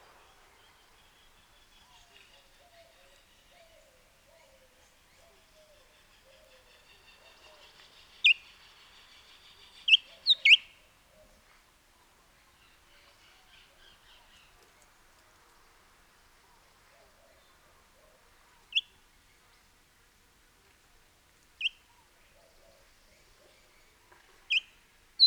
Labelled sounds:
Streak-backed Oriole (Icterus pustulatus)
- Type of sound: call